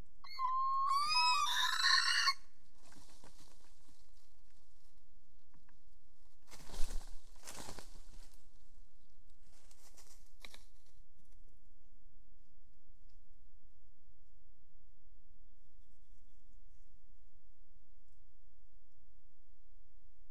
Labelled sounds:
Tawny Owl (Strix aluco)
- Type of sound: call